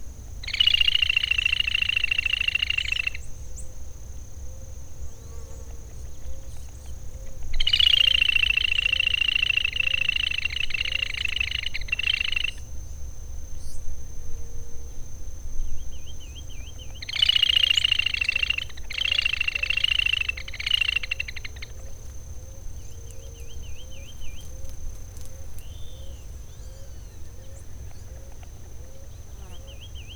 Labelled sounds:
Russet-crowned Crake (Rufirallus viridis)
- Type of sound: song
- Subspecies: brunnescens
- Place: Rio João Mendes, Niterói, Rio de Janeiro, Brazil
- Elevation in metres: 0
- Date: 2020-01-08 06:30